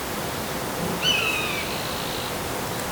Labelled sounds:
Common Buzzard (Buteo buteo)
- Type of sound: flight call
- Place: Conceição de Tavira, Tavira, Faro, Portugal
- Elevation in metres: 40
- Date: 2019-07-04 10:07